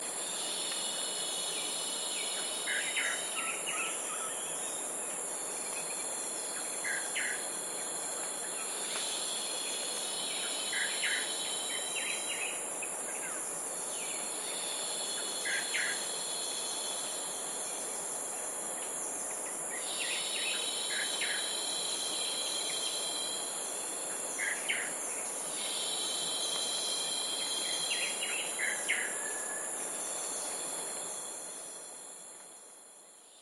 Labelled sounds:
White-bearded Greenbul (Criniger ndussumensis)
- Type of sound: song
- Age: adult
- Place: Mikongo, Lope, Ogooué-Ivindo, Gabon
- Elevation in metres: 420
- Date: 2022-10-27 11:30
- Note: In a mixed species flock